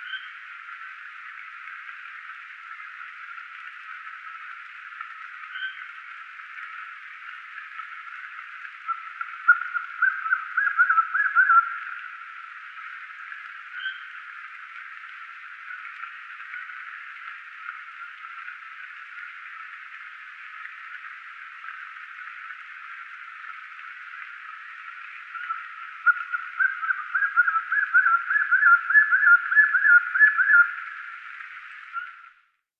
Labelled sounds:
Lyre-tailed Nightjar (Uropsalis lyra)
- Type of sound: song